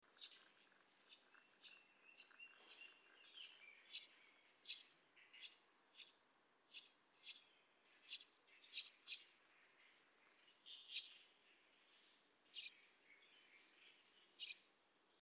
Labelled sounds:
Eurasian Tree Sparrow (Passer montanus)
- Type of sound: call
- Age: juvenile
- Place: Outer Ring Forest Belt, Minhang, Shanghai, China
- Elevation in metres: 10
- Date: 2020-03-29 06:50